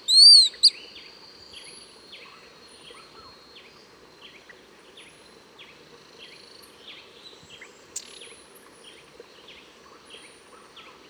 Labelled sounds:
Rufous-thighed Kite (Harpagus diodon)
- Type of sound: call